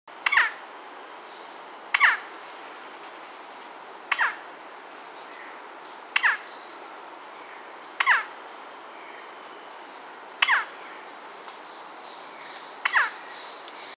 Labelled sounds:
Robust Woodpecker (Campephilus robustus)
- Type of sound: call
- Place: Ubatuba, SP. Fazenda Angelim, Brazil
- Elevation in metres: 30
- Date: 2002-06-10 07:39
- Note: secondary forest above cacau plantation - natural calls of single bird, seen badly